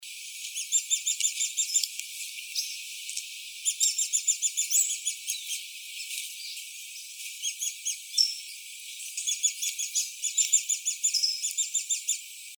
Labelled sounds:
White-winged Becard (Pachyramphus polychopterus)
- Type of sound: call
- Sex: female
- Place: Finca San Jorge, Morelia/Caquetá, Colombia
- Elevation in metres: 240
- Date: 2020-08-15 10:30
- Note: alas rufas, parecido a la hembra de pachyramphus polychopterus no estoy seguro de ser esa especie, no habia escuchado ese tipo de vocalizacion